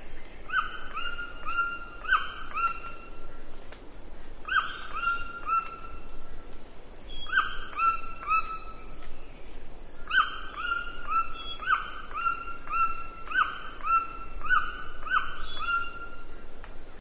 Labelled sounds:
White-throated Toucan (Ramphastos tucanus)
- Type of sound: song